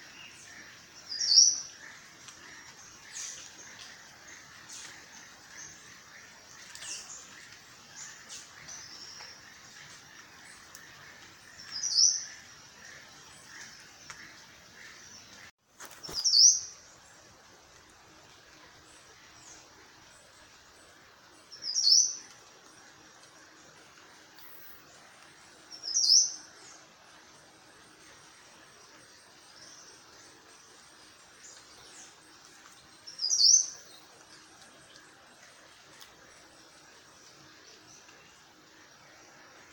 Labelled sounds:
Isthmian Wren (Cantorchilus elutus)